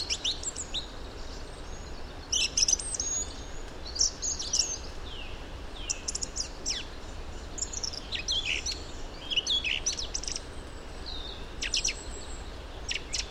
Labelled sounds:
Song Thrush (Turdus philomelos)
- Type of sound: song